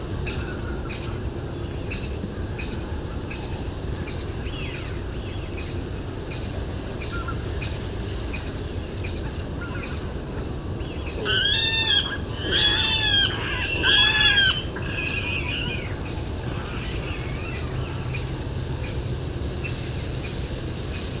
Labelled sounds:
Water Rail (Rallus aquaticus)
- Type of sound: call
- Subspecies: aquaticus
- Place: Benschop, Lopik, Utrecht, Netherlands
- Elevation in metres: 0
- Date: 2021-01-16 9:45